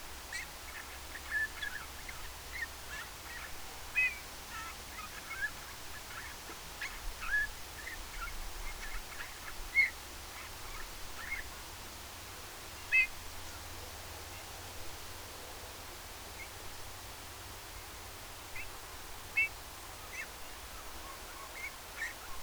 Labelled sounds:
Eurasian Bullfinch (Pyrrhula pyrrhula)